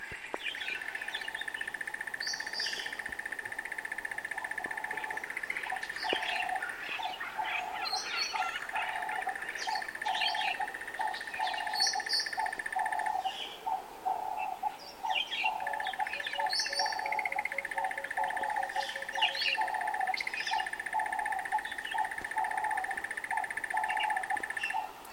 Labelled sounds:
Crested Barbet (Trachyphonus vaillantii)
- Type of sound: call
- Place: Manyoni, Singida, Tanzania
- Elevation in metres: 1400
- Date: 2014-07-27 07:45